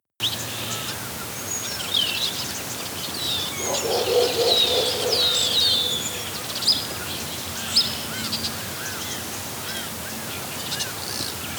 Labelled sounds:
Spotless Starling (Sturnus unicolor)
- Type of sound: call, song
- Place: Santa Maria, Tavira, Faro, Portugal
- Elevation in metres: 10
- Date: 2018-12-12 16:53